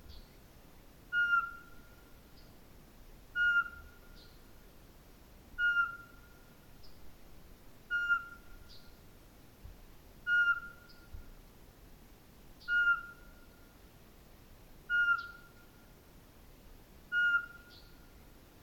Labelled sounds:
Eurasian Pygmy Owl (Glaucidium passerinum)